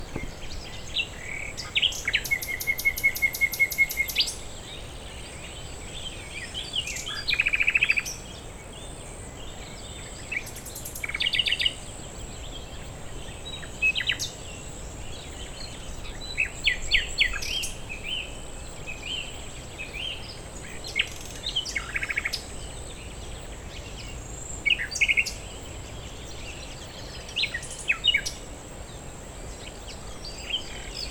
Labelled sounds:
Common Nightingale (Luscinia megarhynchos)
- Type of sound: song
- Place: Karakoca, Karacabey, Bursa Province, Turkey
- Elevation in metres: 0
- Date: 2014-06-09 19:00
- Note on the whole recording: The sound of the waves on the background. The recording location is only few hundred m away from the shore